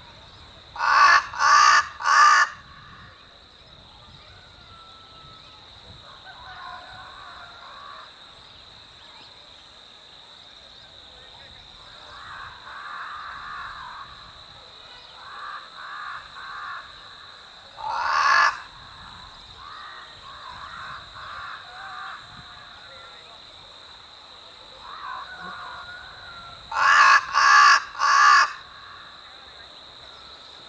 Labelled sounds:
Cape Crow (Corvus capensis)
- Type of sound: call